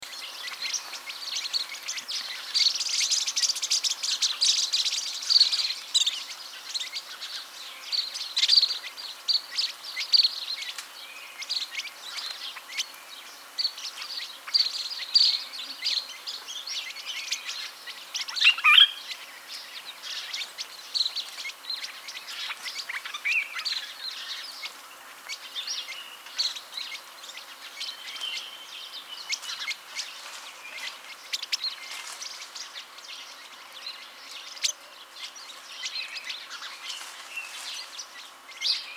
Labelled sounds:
Orange River White-eye (Zosterops pallidus)
- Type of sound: call, song
- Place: Onseepkans, Northern Cape, South Africa
- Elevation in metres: 380
- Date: 2019-10-26 08:07